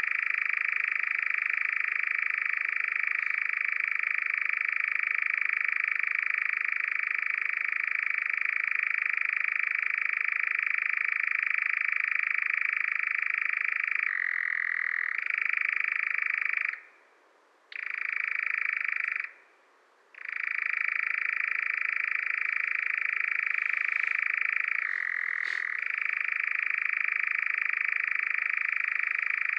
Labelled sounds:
European Nightjar (Caprimulgus europaeus)
- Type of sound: song